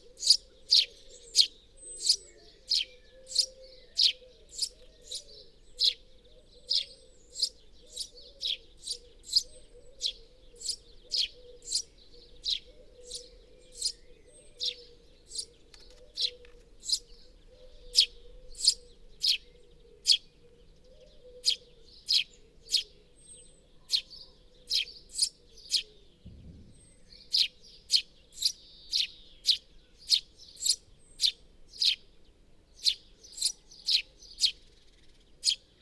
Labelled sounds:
Eurasian Tree Sparrow (Passer montanus)
- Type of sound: call